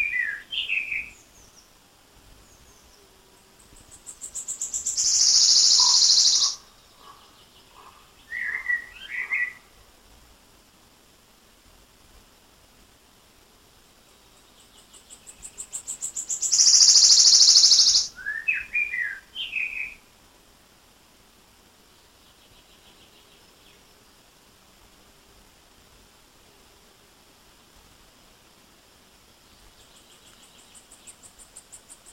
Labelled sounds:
Wood Warbler (Phylloscopus sibilatrix)